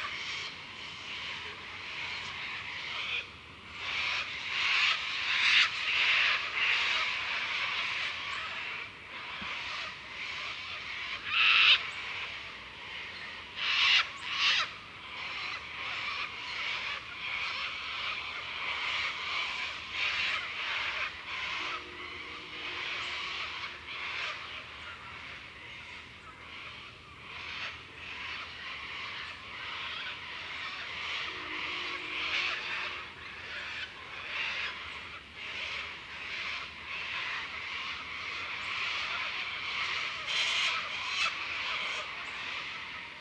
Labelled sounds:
Sulphur-crested Cockatoo (Cacatua galerita)